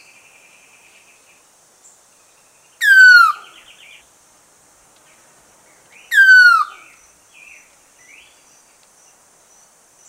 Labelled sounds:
Red-breasted Coua (Coua serriana)
- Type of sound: song